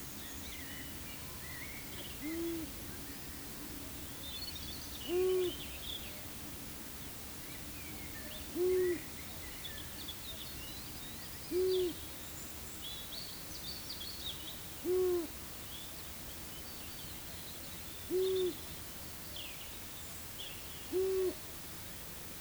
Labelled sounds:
Long-eared Owl (Asio otus)
- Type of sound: song
- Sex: male
- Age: adult
- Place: Cannock Chase, Staffordshire, England, United Kingdom
- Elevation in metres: 190
- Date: 2023-05-23 04:05
- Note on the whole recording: Unattended AudioMoth recording